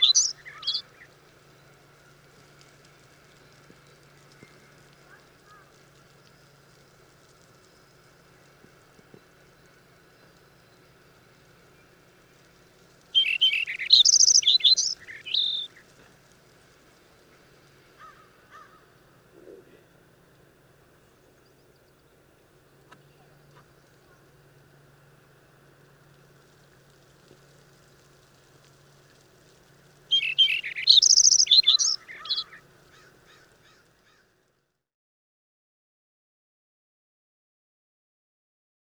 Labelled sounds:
Lincoln's Sparrow (Melospiza lincolnii)
- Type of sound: song